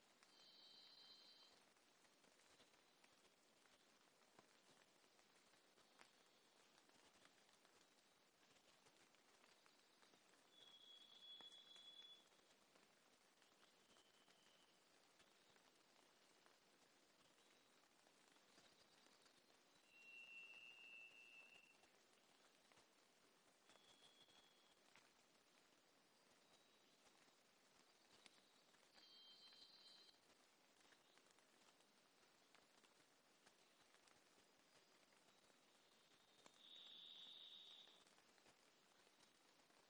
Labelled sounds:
Varied Thrush (Ixoreus naevius)
- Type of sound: song